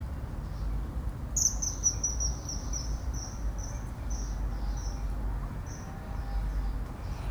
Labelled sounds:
Common Kingfisher (Alcedo atthis)
- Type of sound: flight call
- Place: Córdoba, Córdoba, Andalucía, Spain
- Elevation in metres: 130
- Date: 2017-11-19